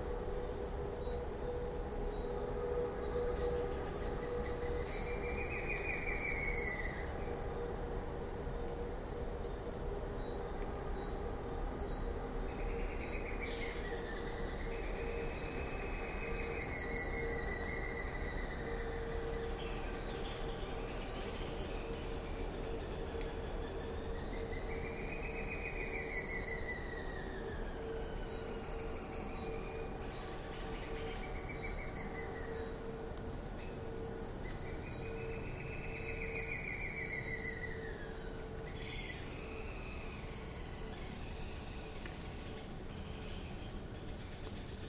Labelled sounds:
Amazonian Barred Woodcreeper (Dendrocolaptes certhia)
- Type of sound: song